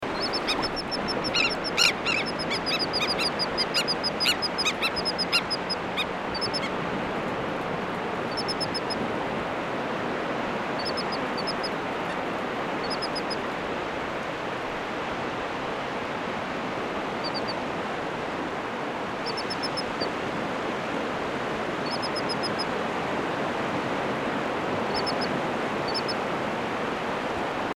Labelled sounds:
Royal Tern (Thalasseus maximus)
- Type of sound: call
- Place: Caraguatatuba, Caraguatatuba, São Paulo, Brazil
- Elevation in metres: 0
- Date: 2022-06-12 07:00